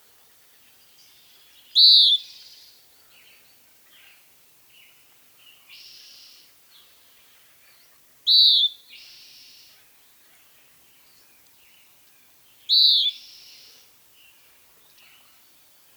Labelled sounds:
Western Wood Pewee (Contopus sordidulus)
- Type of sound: call